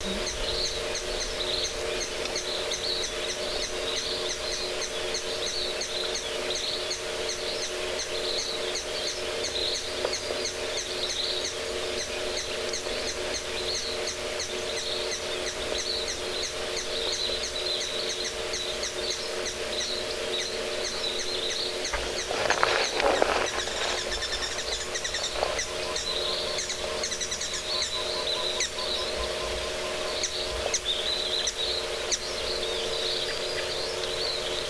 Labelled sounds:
Fiery-throated Hummingbird (Panterpe insignis)
- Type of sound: call
- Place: Bajo Gloria, Genesis II Natural Area, Costa Rica
- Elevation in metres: 2300
- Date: 1992-03-24
- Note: Calls of perched adult male